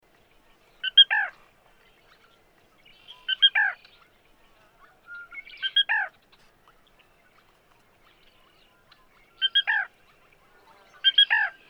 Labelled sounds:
Black Rail (Laterallus jamaicensis)
- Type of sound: song
- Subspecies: jamaicensis
- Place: Fort Lyon Marshes, Bent Co., Colorado, United States
- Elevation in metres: 1170
- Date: 2012-04-23 15:30
- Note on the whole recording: natural vocalization from an unseen bird in a dense cattail marsh